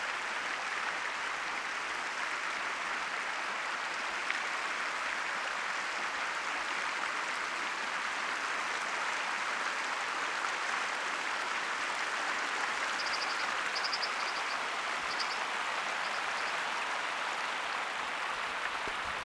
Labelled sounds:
American Dipper (Cinclus mexicanus)
- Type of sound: call
- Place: Little Belt Mountains, Dry Wolf Creek area, Judith Basin County, Montana, United States
- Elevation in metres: 1700
- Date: 2017-04-01 13:45